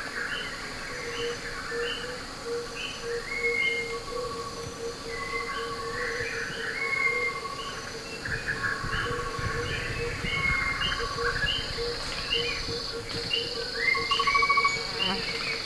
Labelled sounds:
Tanzanian Illadopsis (Illadopsis distans)